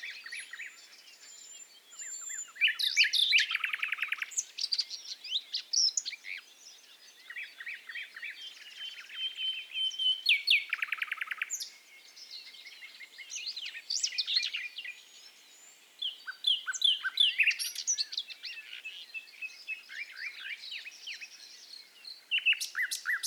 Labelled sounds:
Common Nightingale (Luscinia megarhynchos)
- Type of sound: song